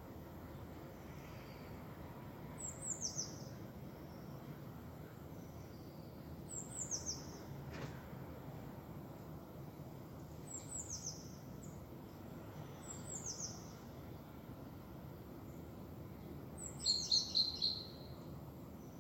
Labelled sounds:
Eurasian Blue Tit (Cyanistes caeruleus)
- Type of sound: song